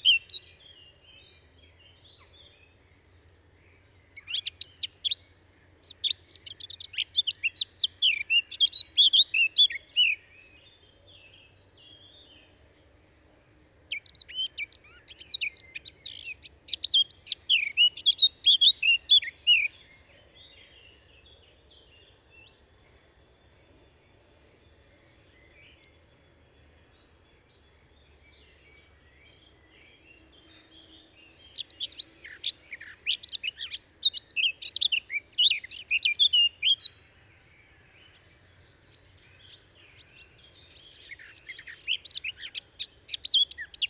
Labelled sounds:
Eurasian Blackcap (Sylvia atricapilla)
- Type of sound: song